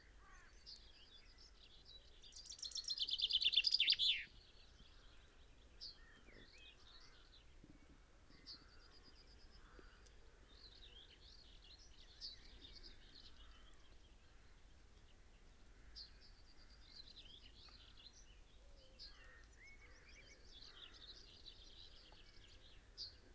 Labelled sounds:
Common Chaffinch (Fringilla coelebs)
- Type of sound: song
- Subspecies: coelebs
- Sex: male
- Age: adult
- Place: Ryedale District (near West Heslerton), North Yorkshire, England, United Kingdom
- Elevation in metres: 170
- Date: 2021-05-31 06:46
- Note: Chaffinch song ... dpa 4060s in parabolic to MixPre3 ... not edited ... background noise ... foggy morning